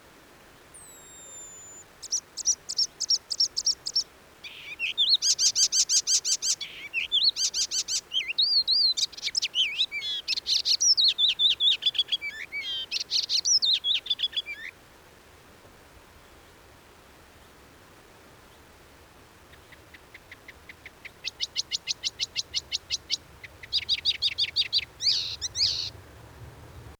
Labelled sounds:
Icterine Warbler (Hippolais icterina)
- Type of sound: song